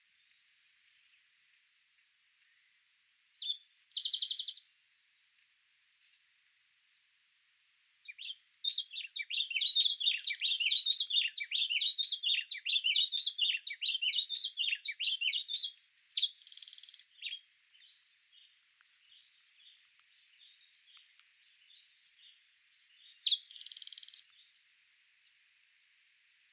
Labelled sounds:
Collared Towhee (Pipilo ocai)
- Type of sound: song